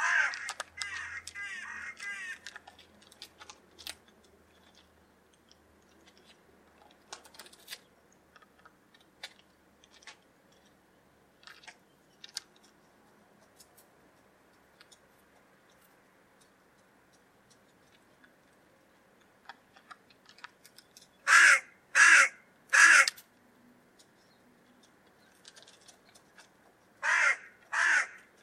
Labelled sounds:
Hooded Crow (Corvus cornix)